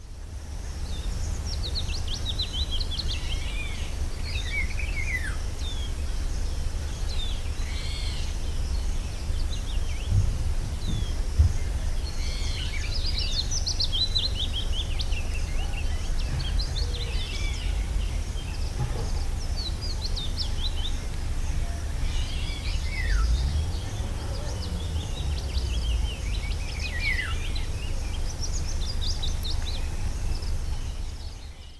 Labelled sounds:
Willow Warbler (Phylloscopus trochilus)
- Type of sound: song
- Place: Simonga, Livingstone, Southern, Zambia
- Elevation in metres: 900
- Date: 2013-03-08 06:45